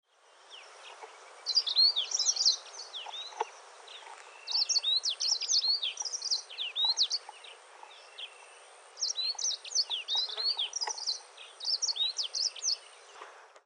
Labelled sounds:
Reichenow's Seedeater (Crithagra reichenowi)
- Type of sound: song
- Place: Chania River below Thika, Kenya
- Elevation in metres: 1440
- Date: 2015-10-23 13:30